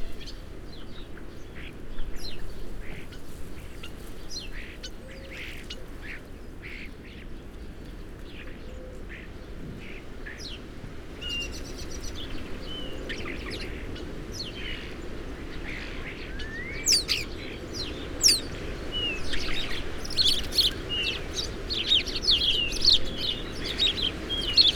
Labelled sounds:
Common Starling (Sturnus vulgaris)
- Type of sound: call